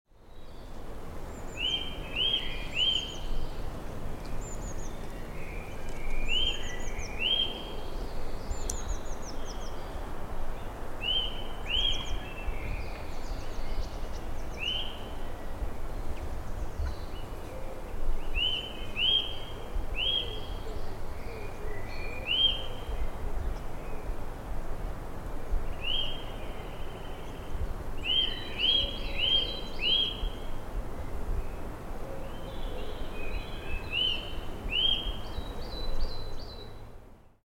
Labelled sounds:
Eurasian Nuthatch (Sitta europaea)
- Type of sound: song
- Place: Margencel, Jouvernex (Haute-Savoie), France
- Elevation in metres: 460
- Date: 2013-04-15